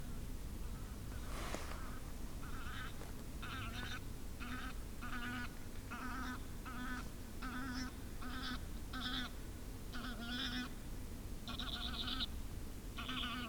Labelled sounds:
Greylag Goose (Anser anser)
- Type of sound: flight call
- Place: Dervaig, Argyll and Bute, Scotland, United Kingdom
- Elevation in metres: 0
- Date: 2013-04-19 21:21
- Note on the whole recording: Greylag flight call ... not filtered ... parabolic ... bird flying in